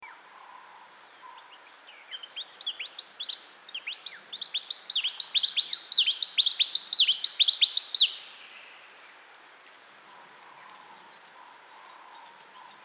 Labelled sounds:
Victorin's Warbler (Cryptillas victorini)
- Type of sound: song
- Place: Rugbos picnic site, Kou-Kamma, Western District, Eastern Cape, South Africa
- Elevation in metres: 240
- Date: 2019-11-15 09:11